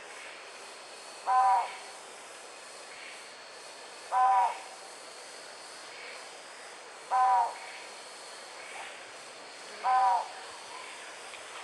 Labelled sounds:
Broad-billed Motmot (Electron platyrhynchum)